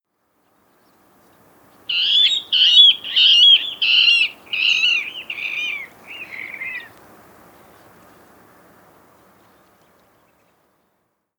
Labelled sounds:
Water Rail (Rallus aquaticus)
- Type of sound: song
- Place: Alt Empordà (near San Pedro Pescador), Girona, Cataluña, Spain
- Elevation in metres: 0
- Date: 2019-08-20 06:44